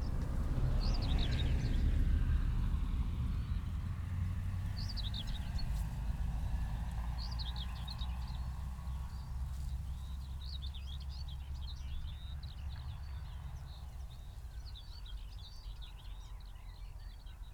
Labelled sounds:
Common Whitethroat (Curruca communis)
- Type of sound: song